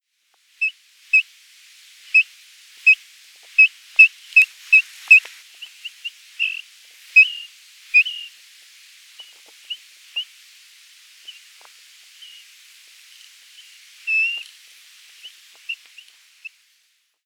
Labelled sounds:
Eurasian Dotterel (Charadrius morinellus)
- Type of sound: call
- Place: Oppdal, Sør-Trøndelag, Norway
- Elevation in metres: 1100
- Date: 2014-06-24 17:00